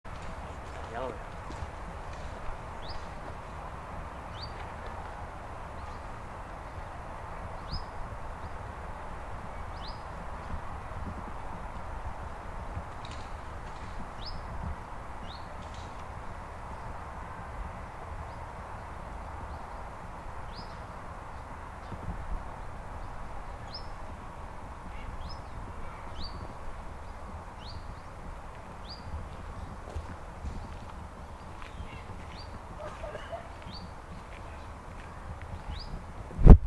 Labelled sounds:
Common Chiffchaff (Phylloscopus collybita)
- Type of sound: call
- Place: parque del alamillo, sevilla, andalucía, Spain
- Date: 2014-11-10